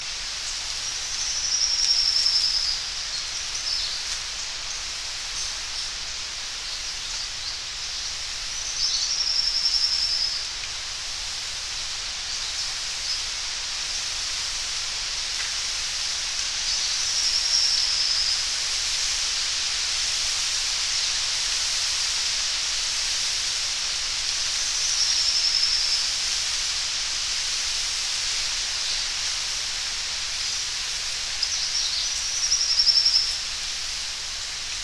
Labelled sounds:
White-browed Gnatcatcher (Polioptila bilineata)
- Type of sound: song
- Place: Bonampak, Chiapas, Mexico
- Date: 2003-04-10 17:00
- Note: ID certainty 90%. (Archiv. tape 165 side A track 44 seq. A)